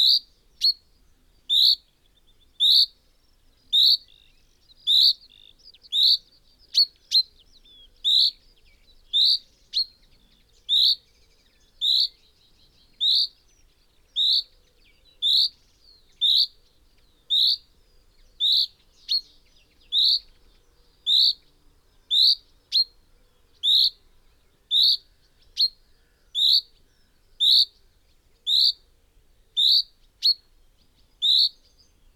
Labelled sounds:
Common Chaffinch (Fringilla coelebs)
- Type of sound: call